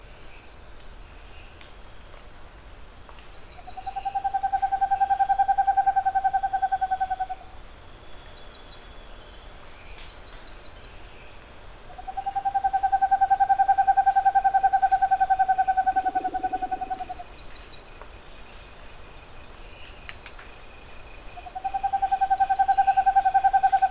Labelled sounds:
Black-capped Screech Owl (Megascops atricapilla)
- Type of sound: song
- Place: Ubatuba - Folha Seca road, Sao Paulo, Brazil
- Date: 2004-07-22 18:30
- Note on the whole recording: ID certainty 100%. (Archiv. tape 321 side B track 2 seq. C)